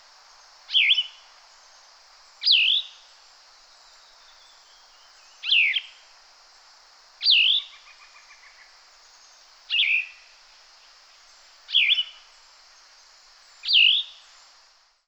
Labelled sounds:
Plumbeous Vireo (Vireo plumbeus)
- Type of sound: song